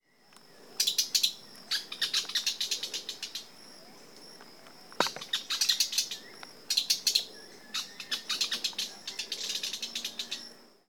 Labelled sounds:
Malagasy Brush Warbler (Nesillas typica)
- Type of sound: call
- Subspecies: moheliensis
- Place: Fomboni, Mwali, Comoros
- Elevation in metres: 460
- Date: 2012-11-11 12:30